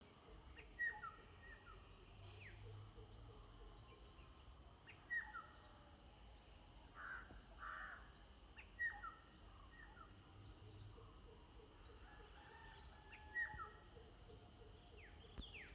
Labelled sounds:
Black-hooded Oriole (Oriolus xanthornus)
- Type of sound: song
- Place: Mallapuzhassery, Pathanamthitta, Kerala, India
- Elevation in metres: 10
- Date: 2017-12-17 07:30
- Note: Two adult males singing from different locations